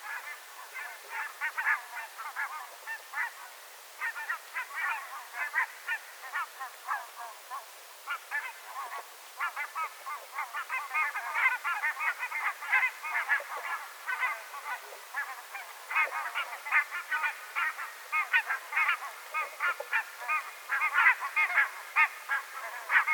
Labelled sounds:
Barnacle Goose (Branta leucopsis)
- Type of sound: flight call